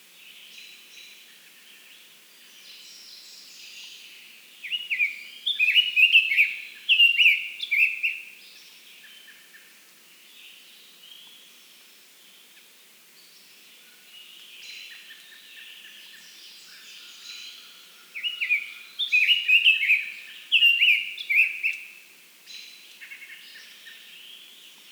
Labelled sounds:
Summer Tanager (Piranga rubra)
- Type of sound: song